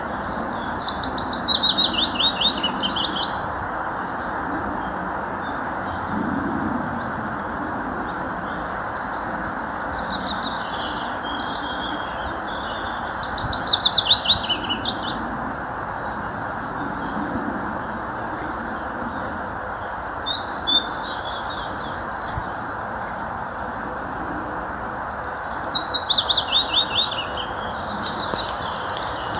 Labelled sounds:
Willow Warbler (Phylloscopus trochilus)
- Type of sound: song
- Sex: male
- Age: adult
- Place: Arrondissement Antwerpen (near Kapellen), Antwerp, Flanders, Belgium
- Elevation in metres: 20
- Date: 2019-04-19